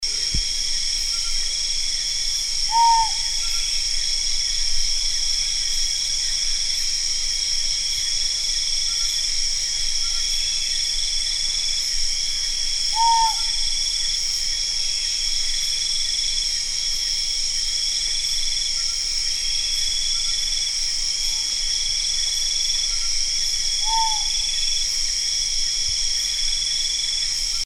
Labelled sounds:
Reddish Scops Owl (Otus rufescens)
- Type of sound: song
- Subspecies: malayensis
- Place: Ulu Mudah, Kedah (nr Earth Lodge), Malaysia
- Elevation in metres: 120
- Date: 2011-11-12 20:00
- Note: This bird is only about 4-5m from the microphone. The song is surprisingly quiet when you get up close but carries well in the forest